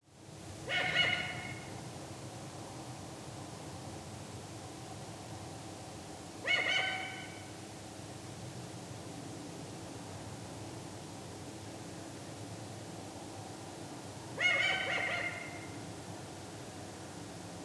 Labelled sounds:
Eurasian Eagle-Owl (Bubo bubo)
- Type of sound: call
- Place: Cordes-sur-Ciel, Tarn, Occitanie, France
- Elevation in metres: 280
- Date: 2021-10-12 06:25
- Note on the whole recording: High-pass filtered (250Hz, 12dB). hd-p2 + clippy em272 + 30cm parabola